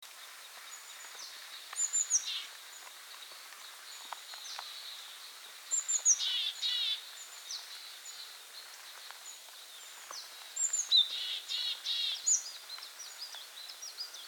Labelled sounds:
Grey-headed Chickadee (Poecile cinctus)
- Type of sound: call
- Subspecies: sayanus
- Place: Ongudaysky District, Altay, Russian Federation
- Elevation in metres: 2000
- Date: 2013-06-29